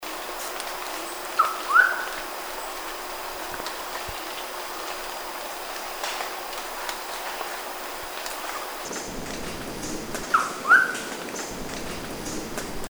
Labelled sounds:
Rusty-naped Pitta (Hydrornis oatesi)
- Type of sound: song
- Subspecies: deborah
- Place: Selangor; Fraser's Hill, Malaysia
- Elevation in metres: 1300
- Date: 2015-02-08 09:27